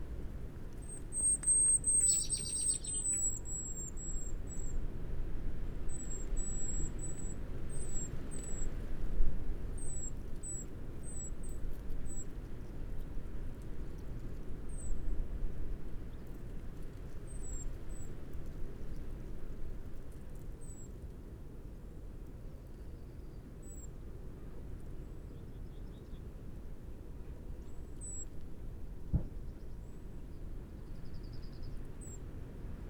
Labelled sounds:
Eurasian Blue Tit (Cyanistes caeruleus)
- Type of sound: call
- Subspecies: obscurus
- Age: adult
- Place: Ryedale District (near Helperthorpe), North Yorkshire, England, United Kingdom
- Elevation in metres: 80
- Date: 2020-02-18 07:31
- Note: Blue tit call ... parabolic ... not filtered ... background noise ... somewhere up in the ether ... might be better off with a bat detector